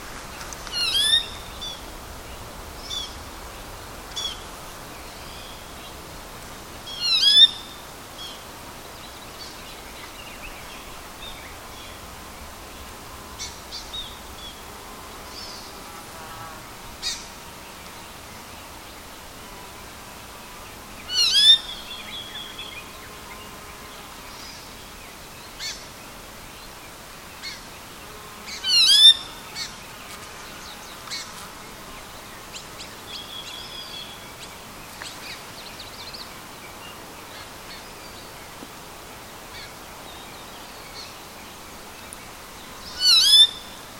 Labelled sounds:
Iiwi (Drepanis coccinea)
- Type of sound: call
- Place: Waipoli rd, unpaved top section, Maui, Hawaii, United States
- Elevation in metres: 1900
- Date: 2017-08-27 12:14
- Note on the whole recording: Bird viewed sufficiently clearly to see it open and close its beak as it made the loudest call in the recording. SNR≤33dB. Sony PCM-M10 internal microphones with Reinhardt windscreen